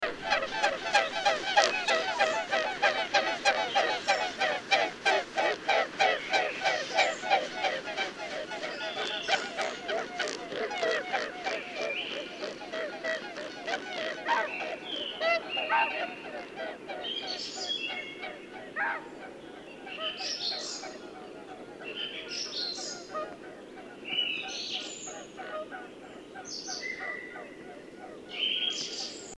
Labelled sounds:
Whooper Swan (Cygnus cygnus)
- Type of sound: wingbeats
- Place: Yremossen, Hjo, Västergötland, Sweden
- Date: 2011-04-10 05:55
- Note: A flock of about 15 birds that pass very close